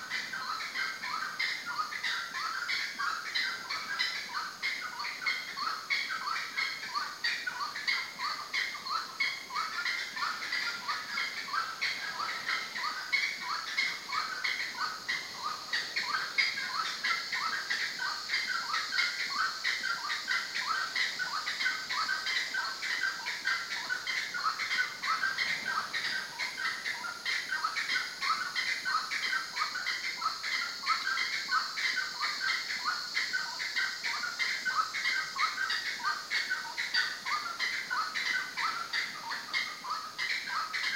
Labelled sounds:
Brown Wood Rail (Aramides wolfi)
- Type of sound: song